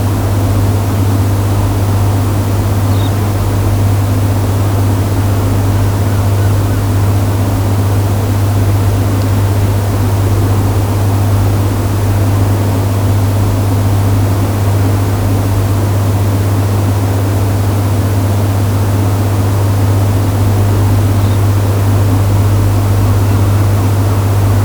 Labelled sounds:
Curlew Sandpiper (Calidris ferruginea)
- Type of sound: nocturnal flight call
- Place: Great Britain, Kent, England, United Kingdom
- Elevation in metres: 10
- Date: 2022-08-27 04:05
- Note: - Possible migrating over the Observatory, called twice - Amplification and background noise reduction